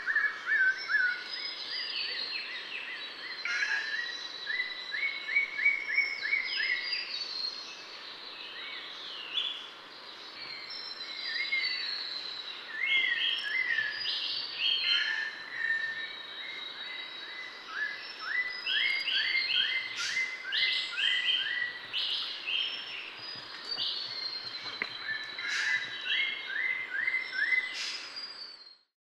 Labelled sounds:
Chestnut-hooded Laughingthrush (Pterorhinus treacheri)
- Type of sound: song